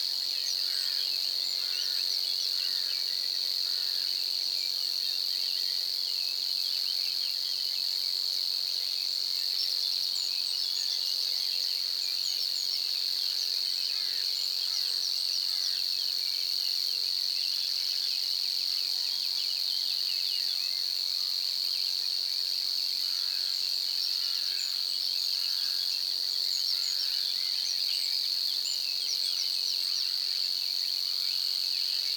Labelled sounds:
Savi's Warbler (Locustella luscinioides)